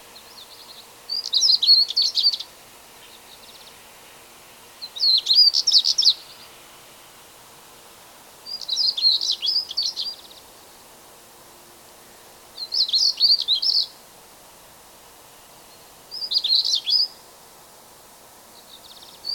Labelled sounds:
European Stonechat (Saxicola rubicola)
- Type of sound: song